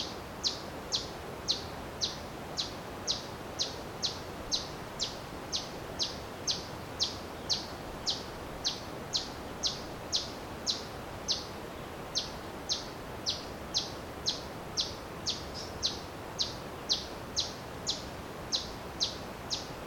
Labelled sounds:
Common Bush Tanager (Chlorospingus flavopectus)